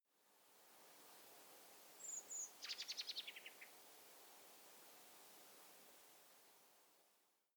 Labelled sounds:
Common Blackbird (Turdus merula)
- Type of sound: alarm call, flight call
- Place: Arnhem, Arnhem, Gelderland, Netherlands
- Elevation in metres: 10
- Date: 2016-11-23 05:15